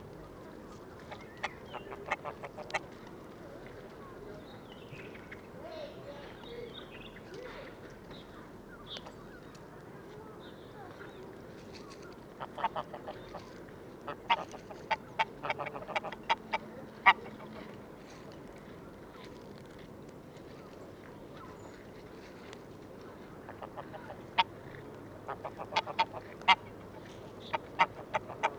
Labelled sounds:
Greylag Goose (Anser anser)
- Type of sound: call